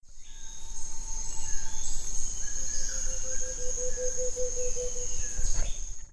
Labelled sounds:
Variegated Antpitta (Grallaria varia)
- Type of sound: song
- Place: Sabalillo (behind twin lakes), Loreto, Peru
- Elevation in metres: 90
- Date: 2013-12-10 07:30